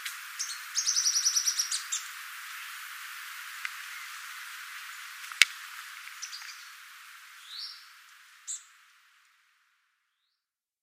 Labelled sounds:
Bay-ringed Tyrannulet (Phylloscartes sylviolus)
- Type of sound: call
- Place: Parque Estadual Intervales, SP, Brazil
- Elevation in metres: 800
- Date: 2016-09-13 10:00
- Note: probably same ind. as XC334699